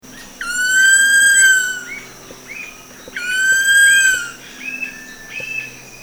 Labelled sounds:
Long-billed Woodcreeper (Nasica longirostris)
- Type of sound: canto
- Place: Fazenda Praia Alta, Lagoa da Confusao-TO, Tocantins, Brazil
- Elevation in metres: 180
- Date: 2016-03-10 08:20